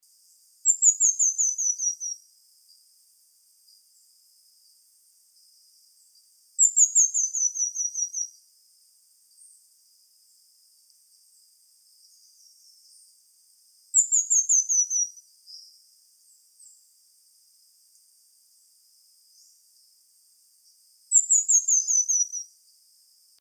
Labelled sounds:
Pin-tailed Manakin (Ilicura militaris)
- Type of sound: Song
- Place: Congonhas, Minas Gerais State, Brazil
- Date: 2009-11-21 06:34